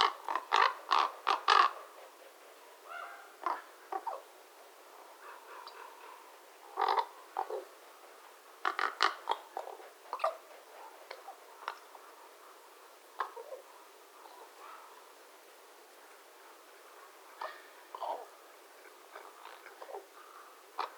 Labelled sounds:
Northern Raven (Corvus corax)
- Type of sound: call